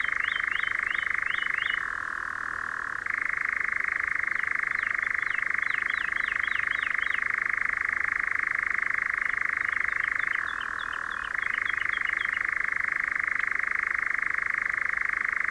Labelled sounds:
European Nightjar (Caprimulgus europaeus)
- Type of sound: song